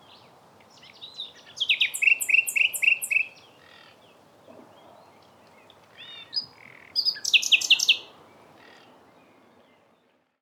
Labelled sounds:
Common Nightingale (Luscinia megarhynchos)
- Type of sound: song